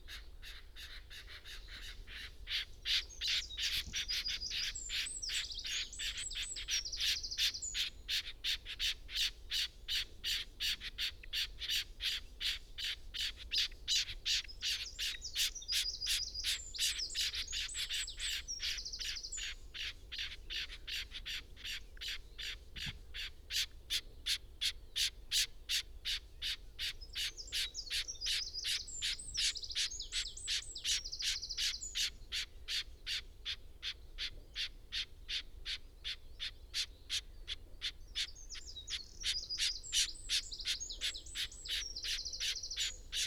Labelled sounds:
Red-legged Partridge (Alectoris rufa)
- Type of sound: call
- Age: adult
- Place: Ryedale District, (near West Lutton), North Yorkshire, England, United Kingdom
- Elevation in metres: 90
- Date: 2020-05-21 08:33
- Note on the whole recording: Red-legged partridge call ... dpa 4060s in parabolic to MIxPre3 ... not edited ... background noise